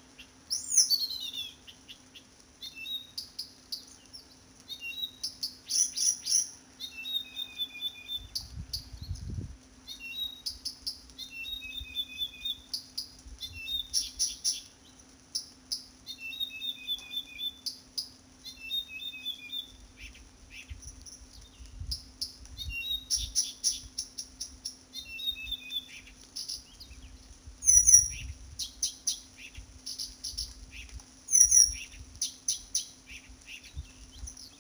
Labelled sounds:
Blyth's Reed Warbler (Acrocephalus dumetorum)
- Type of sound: song